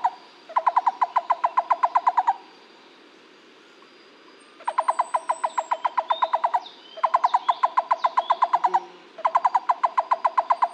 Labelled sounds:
Chinese Barbet (Psilopogon faber)
- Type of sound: song